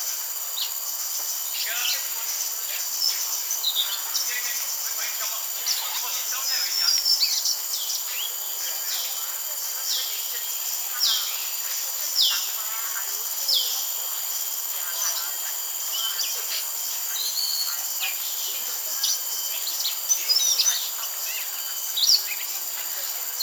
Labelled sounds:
Brown-streaked Flycatcher (Muscicapa williamsoni)
- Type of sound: subsong